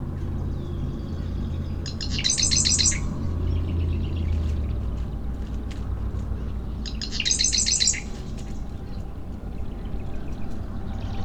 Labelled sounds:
Marsh Wren (Cistothorus palustris)
- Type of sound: song, bullfrog, traffic
- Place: Ford River Township (near Escanaba), Delta County, Michigan, Portage Point, United States
- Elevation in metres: 180
- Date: 2021-07-22 06:40
- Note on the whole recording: Pre-dawn, very overcast, 64 degrees. Recorded bird was very near me, but hidden in cattails, and the light was poor. Unfiltered recording